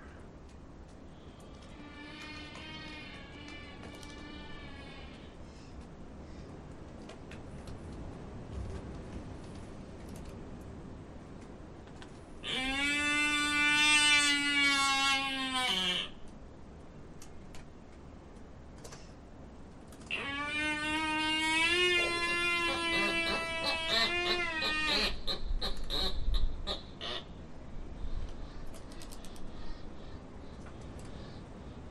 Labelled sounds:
Buller's Albatross (Thalassarche bulleri)
- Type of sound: call